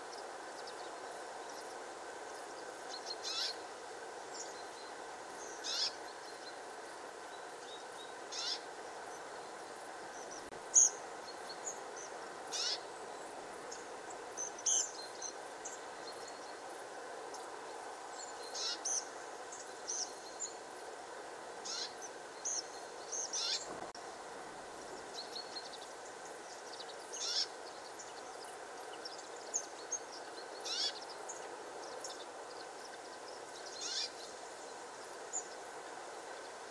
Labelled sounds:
Brambling (Fringilla montifringilla)
- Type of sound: call